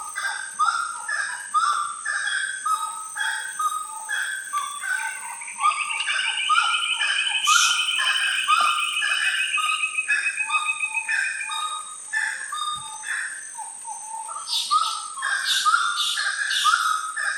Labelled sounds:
Grey-cowled Wood Rail (Aramides cajaneus)